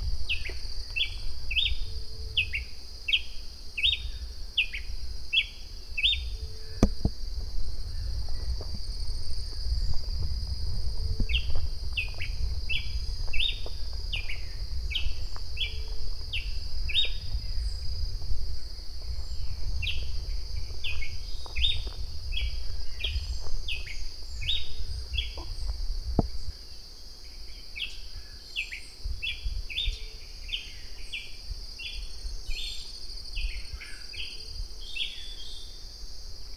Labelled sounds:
Ruby-crowned Tanager (Tachyphonus coronatus)
- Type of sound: song